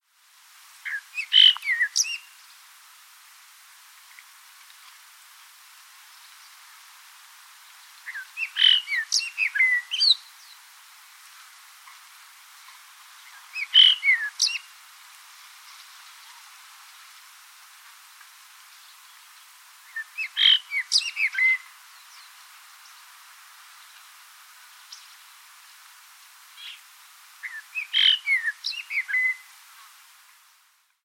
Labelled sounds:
Cape Rock Thrush (Monticola rupestris)
- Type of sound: song
- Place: Near Martindale, Eastern Cape, South Africa
- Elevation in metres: 240
- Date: 2016-08-27 12:09